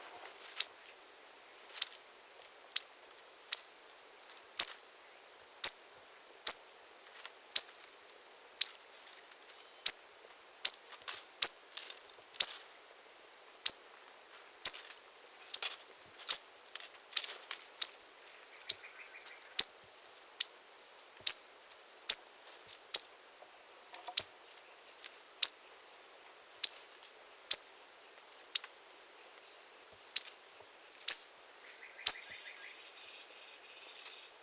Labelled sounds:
Grey-sided Bush Warbler (Cettia brunnifrons)
- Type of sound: call
- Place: Tinsukia (near Erasuti N.C.), Upper Assam Division, Assam, India
- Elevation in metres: 140
- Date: 2024-02-09 16:30